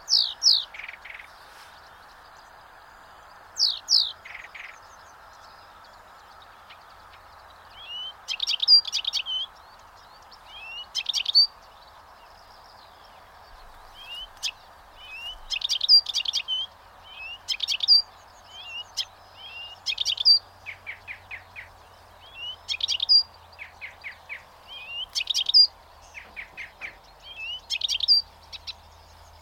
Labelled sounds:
Blyth's Reed Warbler (Acrocephalus dumetorum)
- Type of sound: song